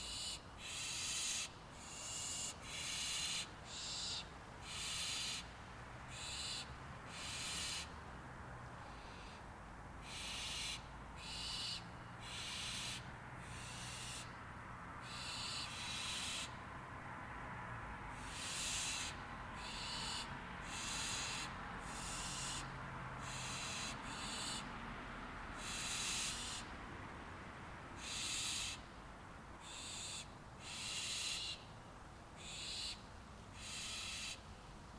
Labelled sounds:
Western Barn Owl (Tyto alba)